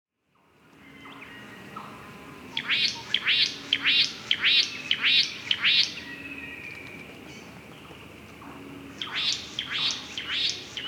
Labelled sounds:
Satin Flycatcher (Myiagra cyanoleuca)
- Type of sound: song
- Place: Lune River, Huon Valley Council, Tasmania, Australia
- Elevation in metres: 50
- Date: 2020-11-19 08:00